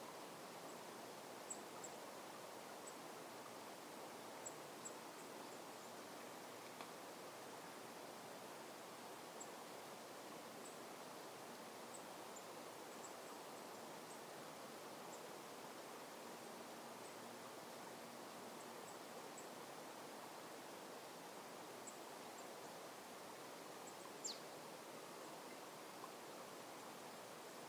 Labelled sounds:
Marsh Tit (Poecile palustris)
- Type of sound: call